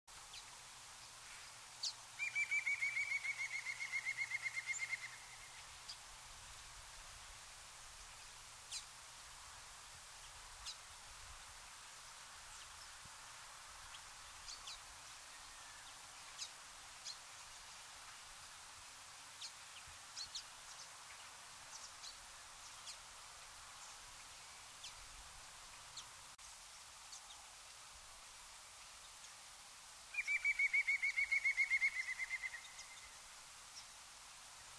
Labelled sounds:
Iberian Green Woodpecker (Picus sharpei)
- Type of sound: song
- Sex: male
- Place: universidad pablo olavide, sevilla, andalucía, Spain
- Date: 2015-11-29
- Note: Esta universidad tiene un campus que es un pequeño mosaico de ecosistemas. Hay dos pequeñas lagunas temporales irrigadas por el Canal de los Presos, un bosquete de árboles variados, un pastizal, un pinar de árboles desarrollados y por supuesto los propios edificios que son también un hábitat